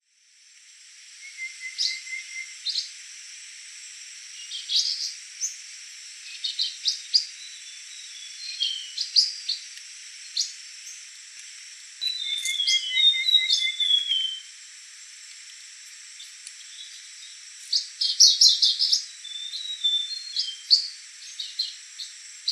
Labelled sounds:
Brown Fulvetta (Alcippe brunneicauda)
- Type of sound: call, song
- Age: adult, juvenile
- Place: Gumut Forest, Selangor, Malaysia
- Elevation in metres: 650
- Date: 2023-11-23 12:00